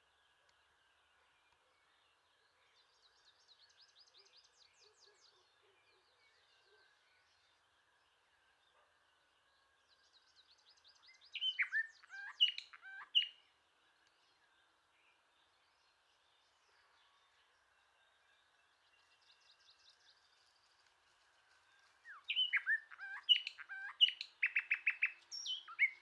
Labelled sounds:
Blue Mockingbird (Melanotis caerulescens)